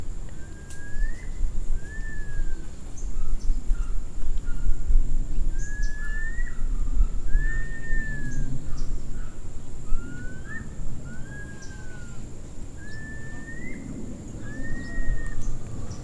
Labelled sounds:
Barred Puffbird (Nystalus radiatus)
- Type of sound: song
- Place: Anapoima, Cundinamarca, Colombia
- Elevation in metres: 700
- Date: 2017-11-06 10:00